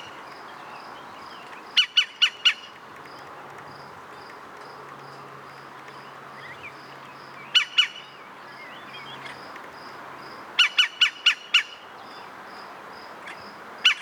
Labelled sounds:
European Green Woodpecker (Picus viridis)
- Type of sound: call